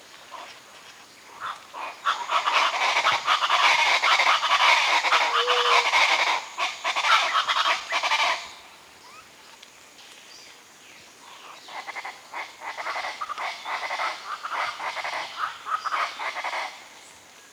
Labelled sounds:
Colombian Chachalaca (Ortalis columbiana)
- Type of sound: chorus
- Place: Quebrada Madrigal, Cambao, Cundinamarca, Colombia
- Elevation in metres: 220
- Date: 2022-08-06 08:46